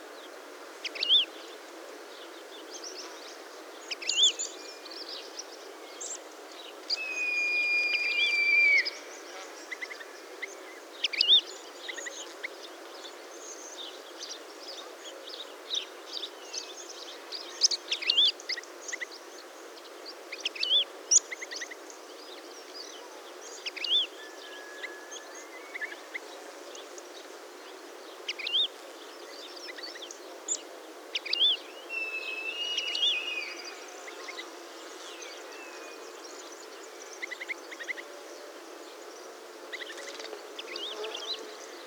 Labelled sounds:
Woodlark (Lullula arborea)
- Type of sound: flight call